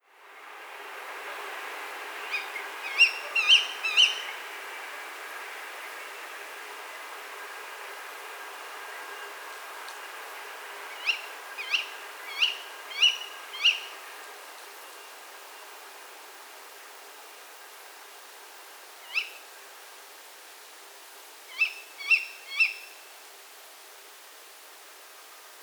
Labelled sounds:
Tawny Owl (Strix aluco)
- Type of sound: call
- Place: Gmina Białośliwie (near Dębówko Nowe), Powiat pilski, wielkopolskie, Poland
- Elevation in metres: 90
- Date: 2019-08-22 04:04